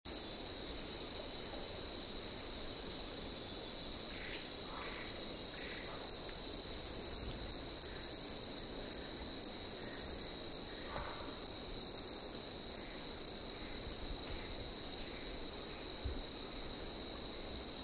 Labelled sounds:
Straight-billed Hermit (Phaethornis bourcieri)
- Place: PNN Chiribiquete, sararamano, Colombia
- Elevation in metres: 350
- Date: 2000-01-04